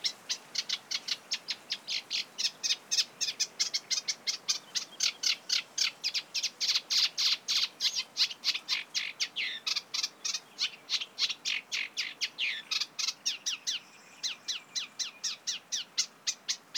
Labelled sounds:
Eurasian Reed Warbler (Acrocephalus scirpaceus)
- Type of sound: song